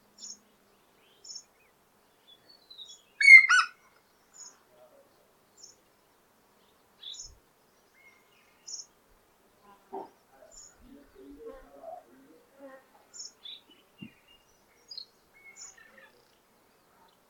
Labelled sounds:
Scaly-bellied Woodpecker (Picus squamatus)
- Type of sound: call
- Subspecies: squamatus
- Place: Didag Khanotio, Sirmaur, Himachal Pradesh, India
- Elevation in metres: 2000
- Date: 2022-04-03 10:00